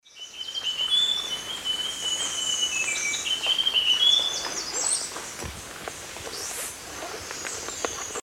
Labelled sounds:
Orange-breasted Fruiteater (Pipreola jucunda)
- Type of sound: call, song, call/song
- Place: Pichincha: Jane Lyon's land SE Mindo, Ecuador
- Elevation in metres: 2040
- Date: 2004-10-31 07:30